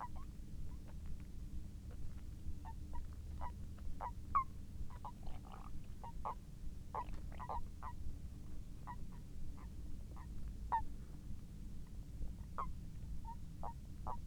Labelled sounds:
Common Toad (Bufo bufo)
- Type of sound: advertisement call